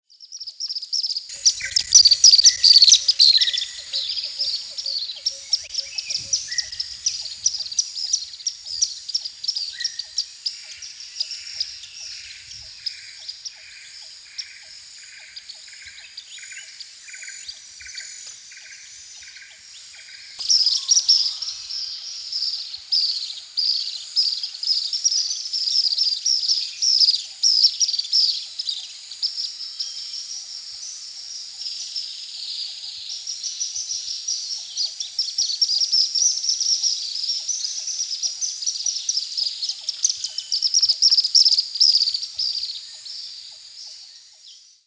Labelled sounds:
Silver-rumped Spinetail (Rhaphidura leucopygialis)
- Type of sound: song
- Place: Bala, Thailand
- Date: 2003-07-25